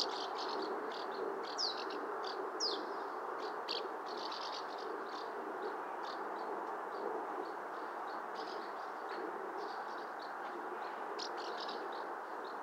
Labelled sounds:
Common House Martin (Delichon urbicum)
- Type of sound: flight call